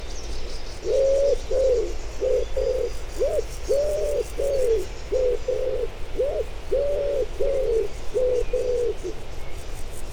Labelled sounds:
Common Wood Pigeon (Columba palumbus)
- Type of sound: song
- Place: Saint-Vigor-d'Ymonville, Seine-Maritime, Normandie, France
- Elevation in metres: 10
- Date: 2020-06-03 18:59
- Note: Tascam DR05 - Dodotronic AOM5024L parabole